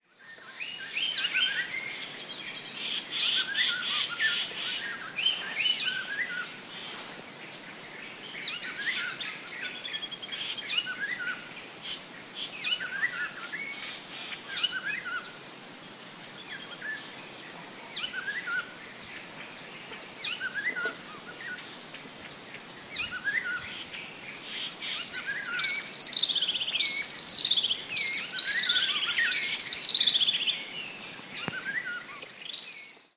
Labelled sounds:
African Hill Babbler (Sylvia abyssinica)
- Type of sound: song
- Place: Castle Forest, Mt Kenya, Kenya
- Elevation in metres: 2000
- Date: 2017-07-15 10:20
- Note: Recorded along main track below the lodge. iPhone 5s